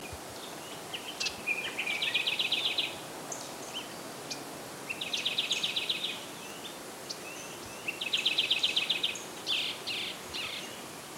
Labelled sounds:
Olive Warbler (Peucedramus taeniatus)
- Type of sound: song
- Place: Floripondio road, Volcan de Nieve, Jalisco, Mexico
- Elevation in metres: 2400
- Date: 2002-03-25 08:30
- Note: ID certainty 80%. (Archiv. tape 141 side A track 36 seq. B)